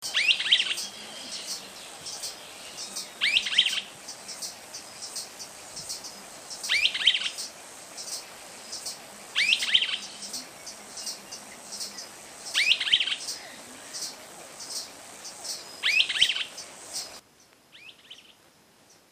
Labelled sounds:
Streaked Flycatcher (Myiodynastes maculatus)
- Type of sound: song
- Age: adult
- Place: Chapada dos Guimarães, Mato Grosso. Cond. Manauá, Brazil
- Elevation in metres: 750
- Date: 2020-02-10 18:00